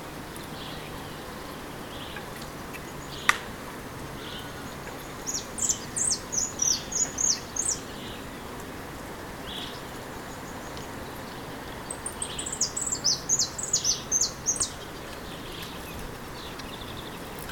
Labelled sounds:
Saffron Finch (Sicalis flaveola)
- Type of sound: song